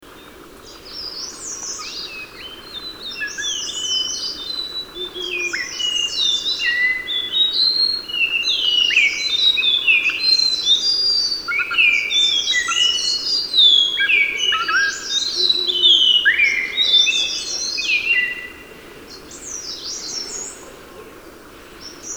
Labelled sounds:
Blue Whistling Thrush (Myophonus caeruleus)
- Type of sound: song
- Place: Devalsari, Uttarakhand, India
- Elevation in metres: 1600
- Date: 2018-03-17 06:02